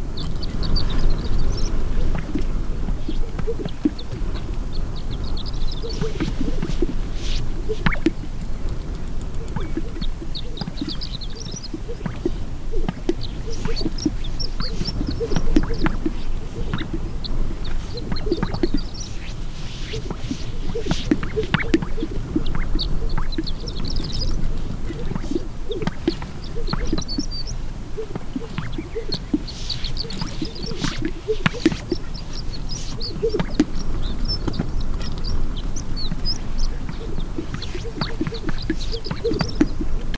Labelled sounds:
Sage Grouse (Centrocercus urophasianus)
- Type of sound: song